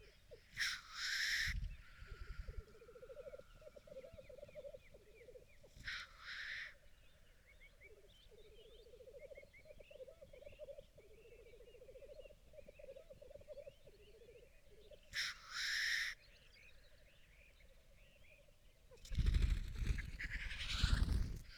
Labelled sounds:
Black Grouse (Lyrurus tetrix)